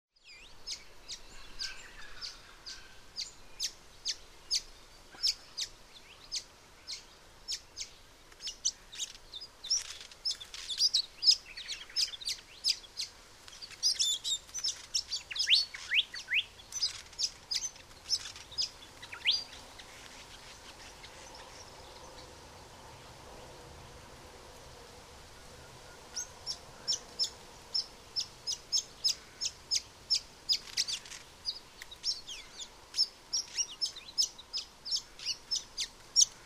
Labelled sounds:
White-plumed Honeyeater (Ptilotula penicillata)
- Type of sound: call
- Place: Railway Dam, Victoria, Australia
- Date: 2023-10-14 15:00